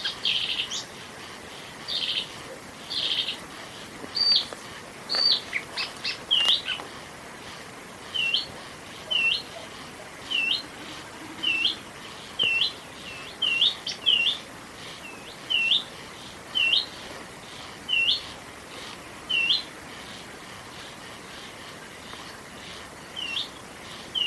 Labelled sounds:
Marsh Warbler (Acrocephalus palustris)
- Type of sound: song